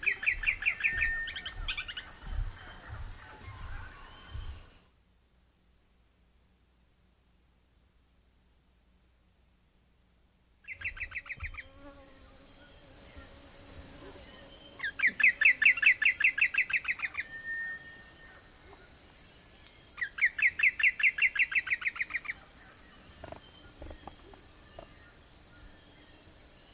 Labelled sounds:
Dusky Antbird (Cercomacroides tyrannina)